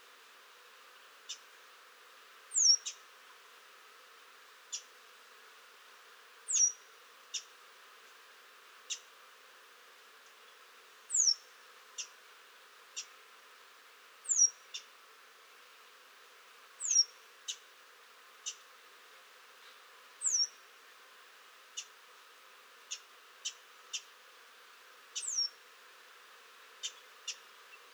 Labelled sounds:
Fan-tailed Warbler (Basileuterus lachrymosus)
- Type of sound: call